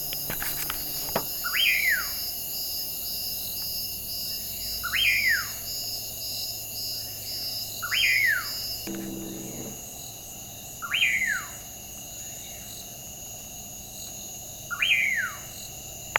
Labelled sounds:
Pauraque (Nyctidromus albicollis)
- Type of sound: song
- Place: Cerro Lodge, Tarcoles, Puntarenas, Costa Rica
- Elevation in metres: 20
- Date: 2020-03-02 20:00